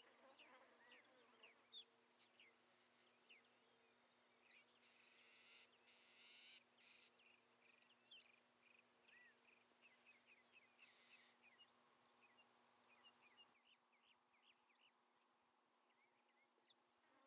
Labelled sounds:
Loggerhead Shrike (Lanius ludovicianus)